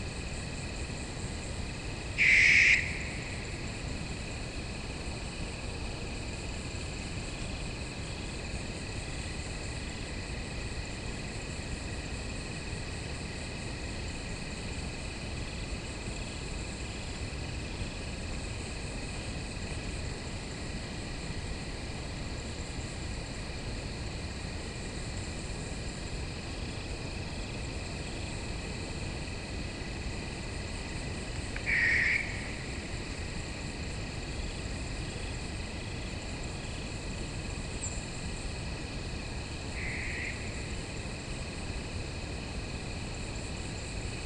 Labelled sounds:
American Barn Owl (Tyto furcata)
- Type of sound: call
- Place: Wehle Land Conservation Center (near Midway), Bullock County, Alabama, United States
- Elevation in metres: 120
- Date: 2014-10-22 22:00
- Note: Recorded at automated Night Flight Call (NFC) recording station, with microphone mounted on 40-ft tower. HABITAT: open pine woodland at the edge of small pond Three calls total: 0:01, 0:30, 0:40 Savannah Sparrow flight call: 0:37